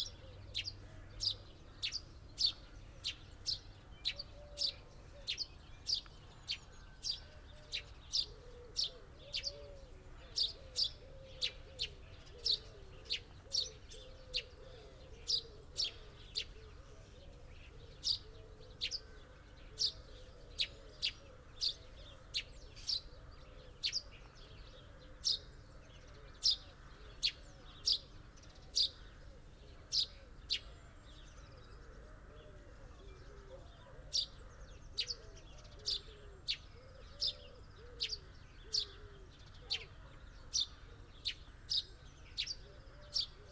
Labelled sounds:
Eurasian Tree Sparrow (Passer montanus)
- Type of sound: call